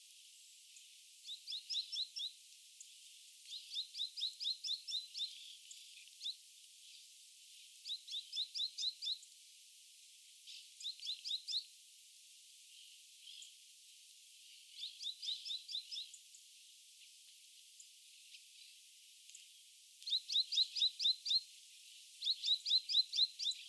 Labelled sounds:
Masked Gnatcatcher (Polioptila dumicola)
- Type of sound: song
- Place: Miramar, San Justo Department, Córdoba Province, Argentina
- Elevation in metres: 70
- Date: 2023-08-02 17:00